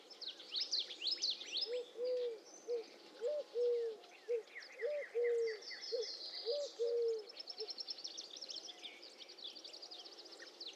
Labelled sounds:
Eurasian Collared Dove (Streptopelia decaocto)
- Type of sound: song
- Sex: male
- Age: adult
- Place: Arivaca, Pima County, Arizona, United States
- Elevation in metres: 1100
- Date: 2020-05-25 07:45